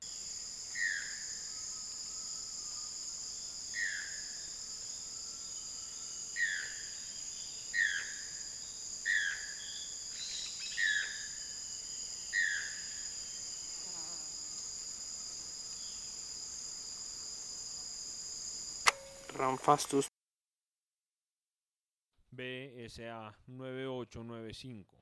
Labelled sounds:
Channel-billed Toucan (Ramphastos vitellinus)
- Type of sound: call
- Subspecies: culminatus
- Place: Río Duda, Puerto Marimba, Macarena, Meta, Colombia
- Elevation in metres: 500
- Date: 1993-09-07